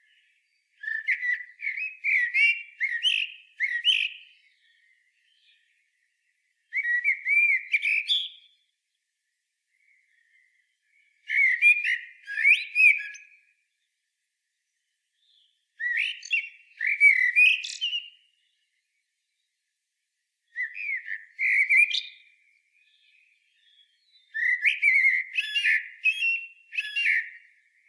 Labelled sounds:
Common Blackbird (Turdus merula)
- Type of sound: song